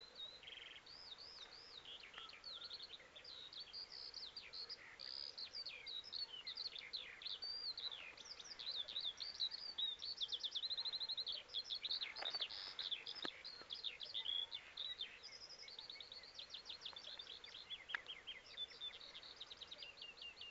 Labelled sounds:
Eurasian Skylark (Alauda arvensis)
- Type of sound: song
- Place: Poretskiy rayon, Chuvashia, Russian Federation
- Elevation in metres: 80
- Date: 2013-04-21 06:30